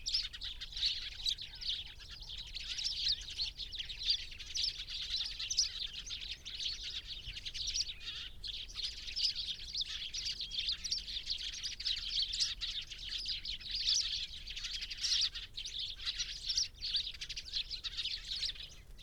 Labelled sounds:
Eurasian Tree Sparrow (Passer montanus)
- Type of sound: call